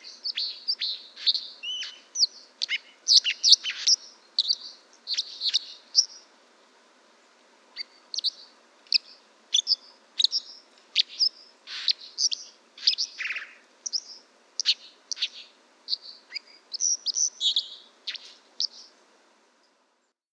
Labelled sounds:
White-throated Dipper (Cinclus cinclus)
- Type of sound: song